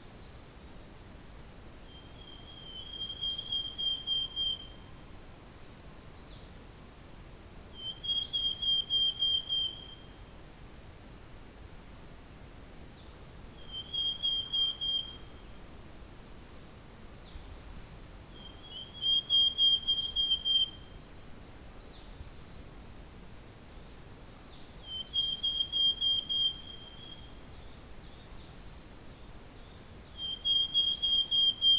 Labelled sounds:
Willow Tit (Poecile montanus)